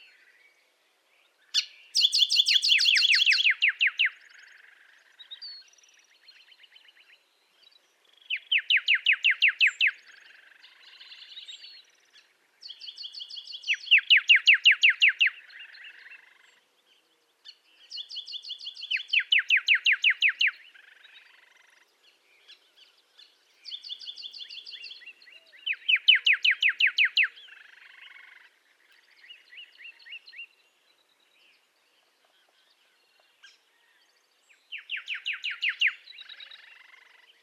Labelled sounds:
Pyrrhuloxia (Cardinalis sinuatus)
- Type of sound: song